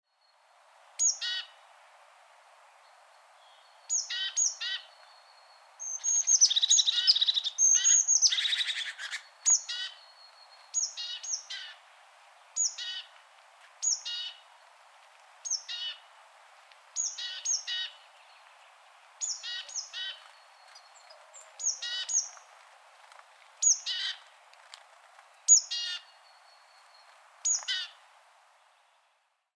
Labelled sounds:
Great Tit (Parus major)
- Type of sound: call, imitation
- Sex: male
- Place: Gmina Lipowiec Kościelny, Mława County, Masovian Voivodeship, Poland
- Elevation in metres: 160
- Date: 2014-03-24 10:00
- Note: habitat: the pine forest